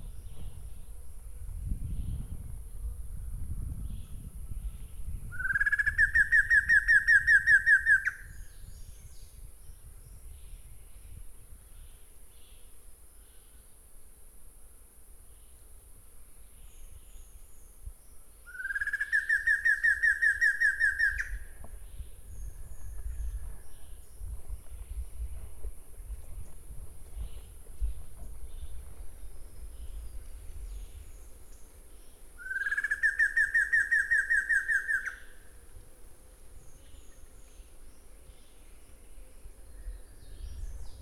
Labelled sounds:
Giant Antshrike (Batara cinerea)
- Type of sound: song